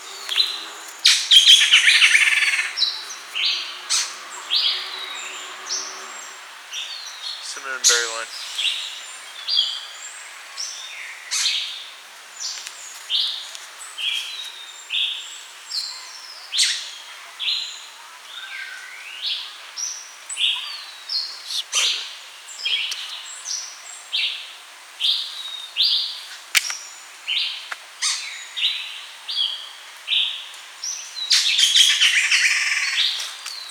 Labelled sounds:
Black-headed Saltator (Saltator atriceps)
- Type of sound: song
- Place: Parque Natural Balboa, San Salvador, El Salvador
- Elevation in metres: 1000
- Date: 2018-05-08 12:00